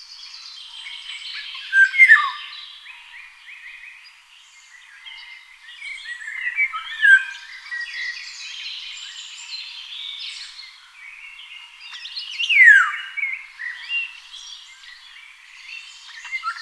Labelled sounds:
Eurasian Golden Oriole (Oriolus oriolus)
- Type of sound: song